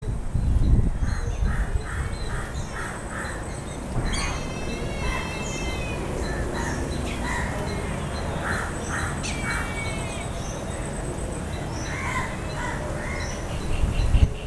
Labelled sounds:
Brahminy Kite (Haliastur indus)
- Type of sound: call
- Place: Bardez (near Calangute), North Goa, Goa, India
- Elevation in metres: 10
- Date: 2014-11-10 16:30